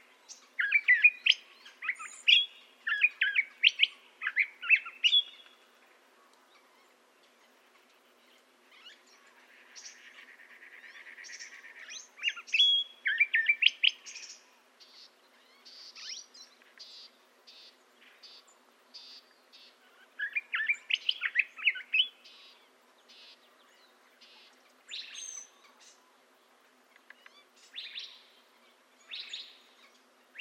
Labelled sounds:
Curve-billed Thrasher (Toxostoma curvirostre)